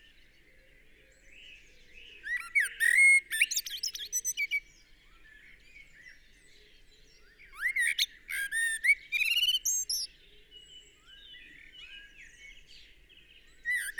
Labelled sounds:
Common Blackbird (Turdus merula)
- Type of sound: song